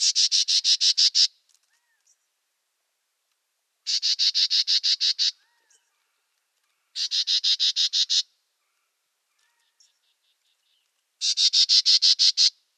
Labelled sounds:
Black-tailed Gnatcatcher (Polioptila melanura)